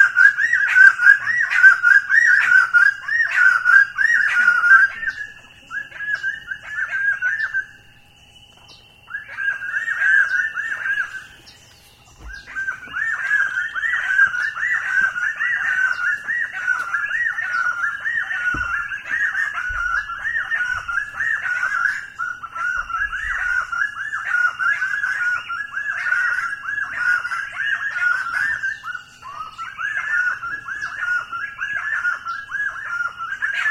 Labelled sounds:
Black-fronted Wood Quail (Odontophorus atrifrons)
- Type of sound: song